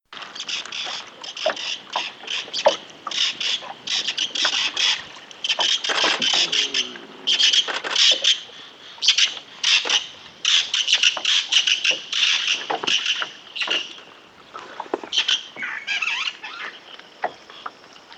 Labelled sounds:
Short-tailed Parrot (Graydidascalus brachyurus)
- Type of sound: flight call
- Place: Zancudococha, Orellana, Ecuador
- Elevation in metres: 200
- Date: 2014-05-02 10:00
- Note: 2 birds flying over the lake and straight over our canoe and perched in trees next to the lake. Flight calls 0-4 sec then calls while just perched at the end